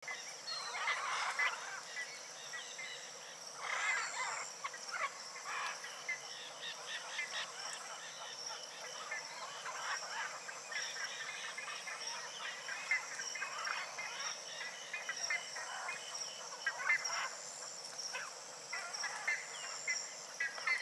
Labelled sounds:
Hyacinth Macaw (Anodorhynchus hyacinthinus)
- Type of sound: song
- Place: Aquidauana, Aquidauana, Mato Grosso do Sul, Brazil
- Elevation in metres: 160
- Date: 2021-04-26 06:30